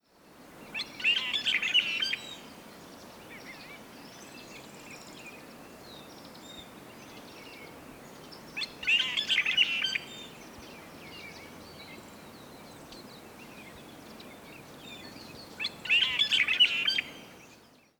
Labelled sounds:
Reunion Bulbul (Hypsipetes borbonicus)
- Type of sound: song
- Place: Bébour, Saint-Benoît, France
- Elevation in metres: 1300
- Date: 2017-10-09 07:15